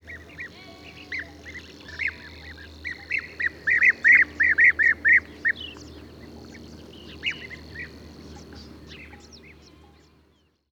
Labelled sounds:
European Bee-eater (Merops apiaster)
- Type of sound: call
- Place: PO de Arrocampo, Saucedilla, Extremadura, Spain
- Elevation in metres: 260
- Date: 2013-04-07 11:39